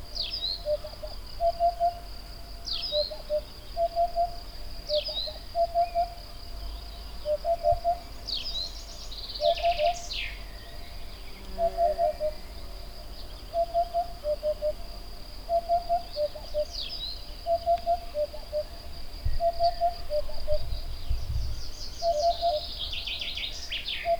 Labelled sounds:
Eurasian Hoopoe (Upupa epops)
- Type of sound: song